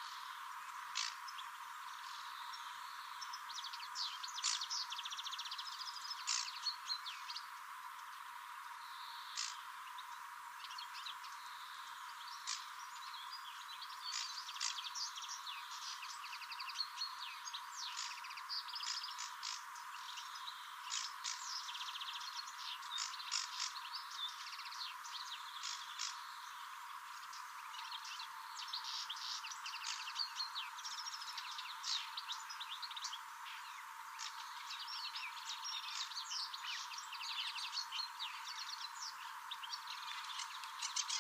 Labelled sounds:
Sedge Warbler (Acrocephalus schoenobaenus)